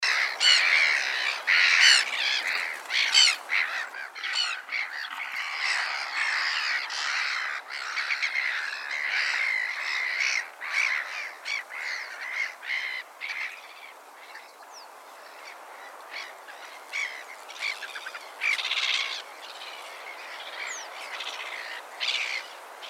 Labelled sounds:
Black-headed Gull (Chroicocephalus ridibundus)
- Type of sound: call, song
- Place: Thursley Common NNR, United Kingdom
- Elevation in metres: 60
- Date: 2021-03-29 06:57